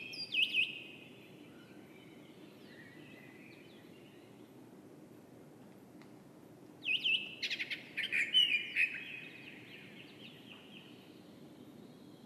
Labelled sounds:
Chinese Blackbird (Turdus mandarinus)